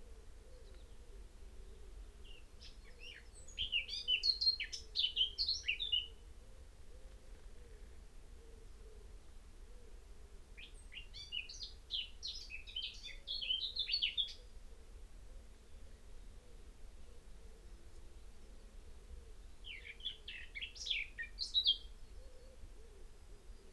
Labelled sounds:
Eurasian Blackcap (Sylvia atricapilla)
- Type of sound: song